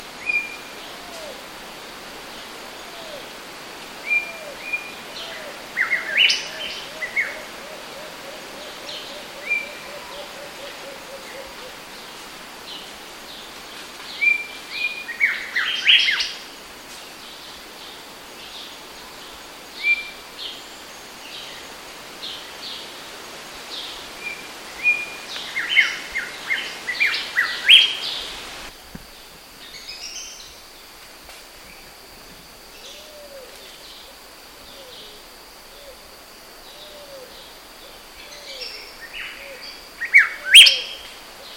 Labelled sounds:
Yellow-throated Whistler (Pachycephala macrorhyncha)
- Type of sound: call, song
- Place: Damar Island, Southwest Maluku, Indonesia
- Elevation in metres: 320
- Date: 2014-10-16 14:30